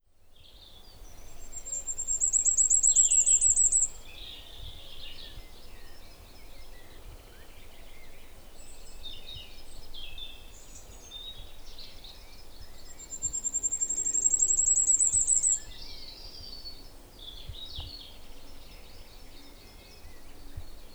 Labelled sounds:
Common Firecrest (Regulus ignicapilla)
- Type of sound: song
- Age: adult
- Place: Comarca Vaqueira (near La Corcolina), Asturias, Asturias, Spain
- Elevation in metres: 850
- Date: 2023-04-18 7:20